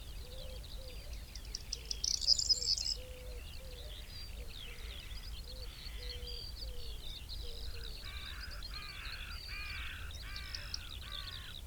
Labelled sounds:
Corn Bunting (Emberiza calandra)
- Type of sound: song
- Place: Ryedale District (near Helperthorpe), North Yorkshire, England, United Kingdom
- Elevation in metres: 110
- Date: 2018-07-06 04:58
- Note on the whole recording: Corn bunting song ... not filtered ... open lavalier mics on T bar on minitripod ... background noise